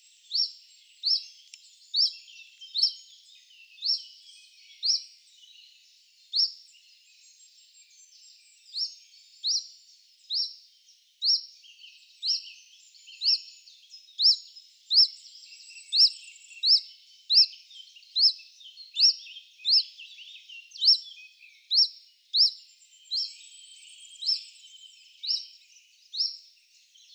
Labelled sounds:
Common Chiffchaff (Phylloscopus collybita)
- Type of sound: call
- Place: bois de Feuguerolles (near Feuguerolles-Bully), Calvados, Normandy, France
- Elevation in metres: 60
- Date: 2024-03-30 10:17